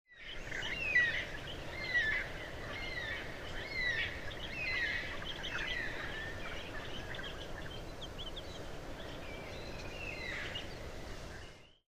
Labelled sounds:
Yellow-tailed Black Cockatoo (Zanda funerea)
- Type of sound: call
- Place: Cloudy Bay road, Bruny, Tasmania, Australia
- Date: 2023-10-31 15:00